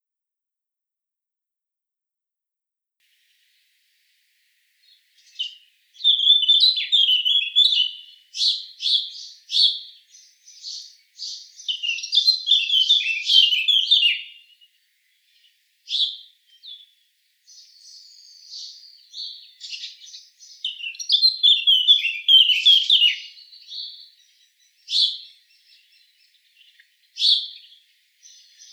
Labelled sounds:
Eurasian Blackcap (Sylvia atricapilla)
- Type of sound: song
- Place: Vernier, Genève, Genève, Switzerland
- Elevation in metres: 420
- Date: 2021-05-16 07:30